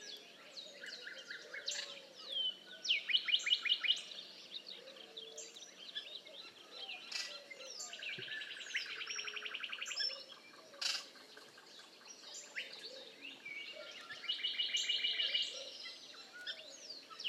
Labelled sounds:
Yellow-billed Cuckoo (Coccyzus americanus)
- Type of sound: call